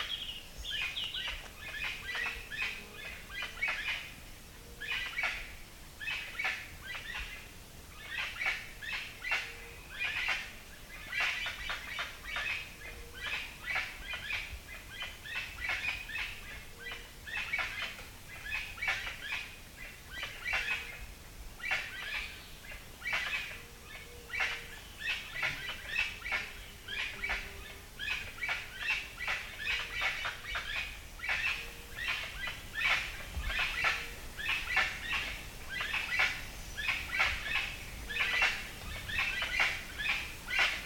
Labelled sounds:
Colombian Chachalaca (Ortalis columbiana)
- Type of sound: call